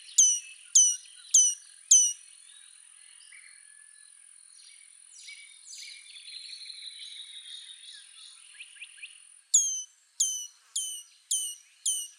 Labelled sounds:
Violet-crowned Hummingbird (Leucolia violiceps)
- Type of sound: song